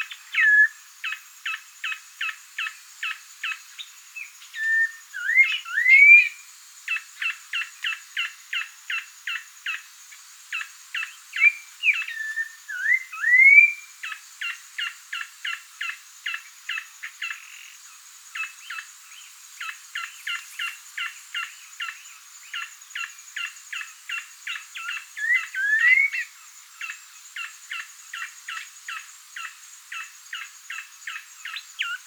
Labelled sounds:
Tanzanian Illadopsis (Illadopsis distans)